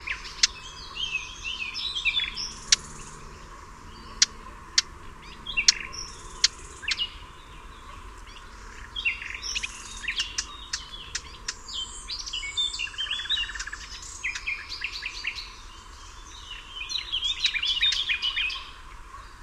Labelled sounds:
Eurasian Blackcap (Sylvia atricapilla)
- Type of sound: alarm call
- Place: Moirans (Isere), France
- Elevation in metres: 188
- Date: 2001-05-09 08:00